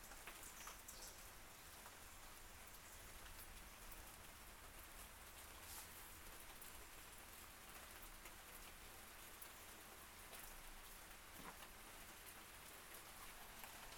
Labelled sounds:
Ameline Swiftlet (Aerodramus amelis)
- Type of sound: masl approx echo location